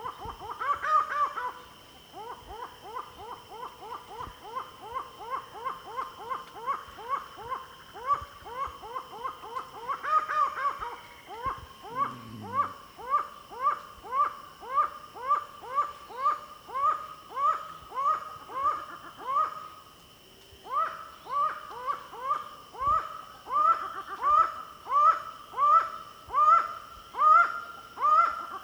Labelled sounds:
Laughing Falcon (Herpetotheres cachinnans)
- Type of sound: song